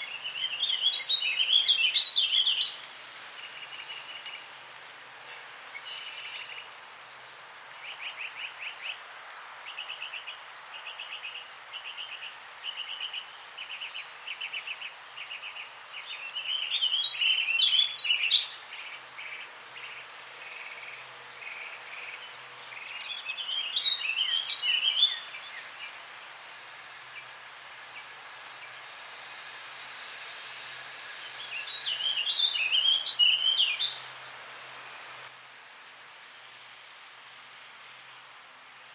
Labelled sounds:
Warbling Vireo (Vireo gilvus)
- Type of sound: song